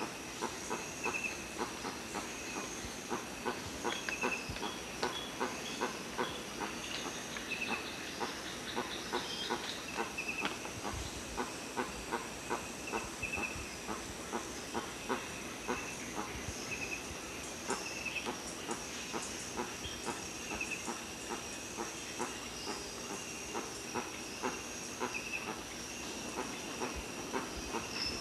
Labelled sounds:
Rusty-margined Guan (Penelope superciliaris)